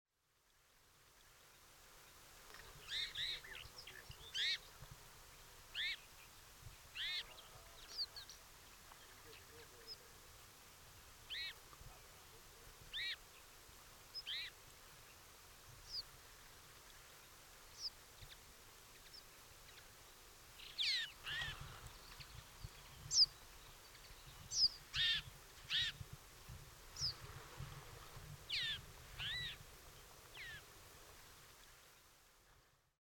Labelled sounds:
White-winged Snowfinch (Montifringilla nivalis)
- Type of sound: call
- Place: La Val·lota, Asturies, Spain
- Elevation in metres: 1700
- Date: 2021-02-28 11:00